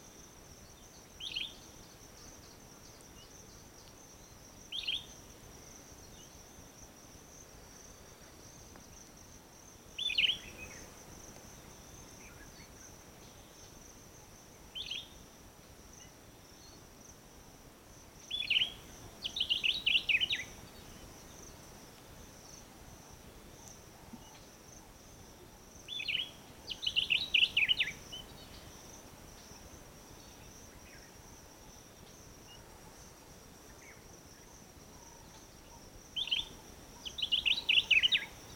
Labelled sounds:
Sombre Greenbul (Andropadus importunus)
- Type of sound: song